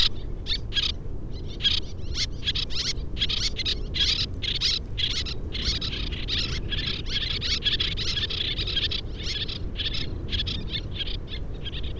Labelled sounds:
Little Tern (Sternula albifrons)
- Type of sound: flight call
- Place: Ireland (near Kilcoole), Wicklow, County Wicklow, Ireland
- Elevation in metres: 30
- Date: 2021-05-05 17:00